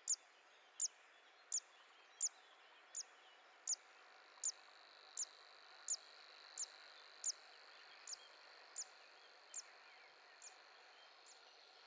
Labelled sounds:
Zitting Cisticola (Cisticola juncidis)
- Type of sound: song